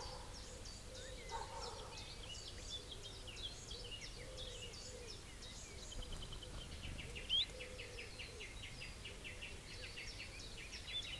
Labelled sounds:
Common Chiffchaff (Phylloscopus collybita)
- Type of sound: call